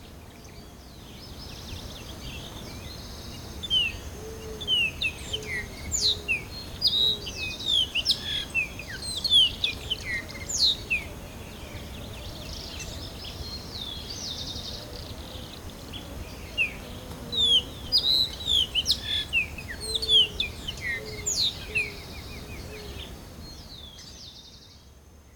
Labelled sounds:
Greyish Baywing (Agelaioides badius)
- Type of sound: song
- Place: Victoria, Entre Ríos, Argentina
- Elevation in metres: 10
- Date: 2020-11-25 15:30